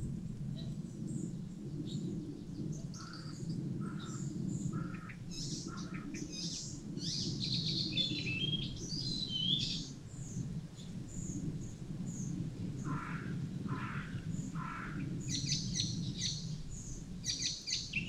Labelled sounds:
Icterine Warbler (Hippolais icterina)
- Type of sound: song